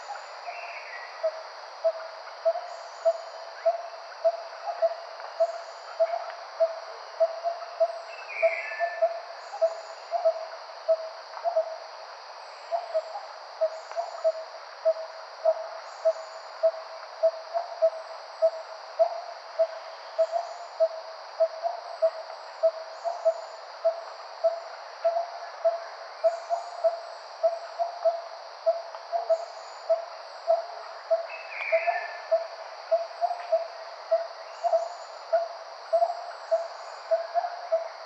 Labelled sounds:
Coppersmith Barbet (Psilopogon haemacephalus)
- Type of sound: song